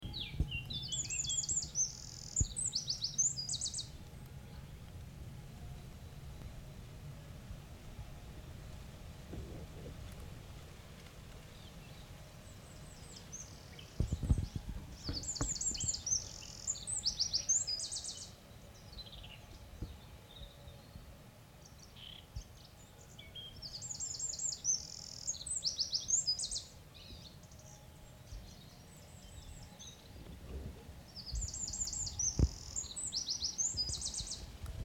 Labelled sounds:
Eurasian Wren (Troglodytes troglodytes)
- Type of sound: song
- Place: Sierra de Béjar (near Horcajo de Montemayor), Salamanca, Castile and León, Spain
- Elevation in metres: 750
- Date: 2022-02-20 11:00